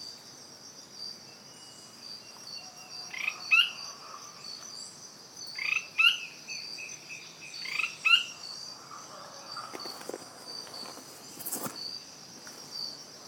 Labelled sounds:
Chestnut-throated Spinetail (Synallaxis cherriei)
- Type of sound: song